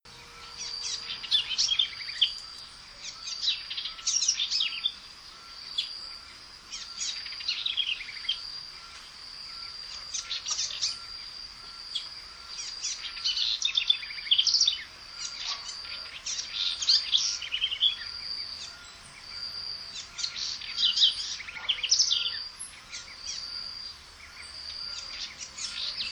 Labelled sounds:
House Wren (Troglodytes aedon)
- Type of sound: duet, song
- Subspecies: musculus
- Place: Estufa 2, Ubatuba, São Paulo, Brazil
- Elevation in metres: 10
- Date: 2016-04-28 07:31
- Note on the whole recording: Duas corruíras vocalizavam à 5 metros uma da outra , talvez em uma pequena disputa por território , porém não houve conflito direto . Ambas estavam no meu antigo quintal , na borda da floresta pantanosa de restinga . Era uma linda manhã de céu azul limpo , e as aves vocalizavam naturalmente , sem uso de playback . Ao fundo um Acauã Vocalizava de longe